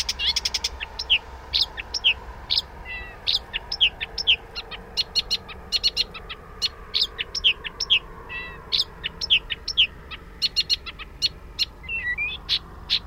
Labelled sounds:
Blyth's Reed Warbler (Acrocephalus dumetorum)
- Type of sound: song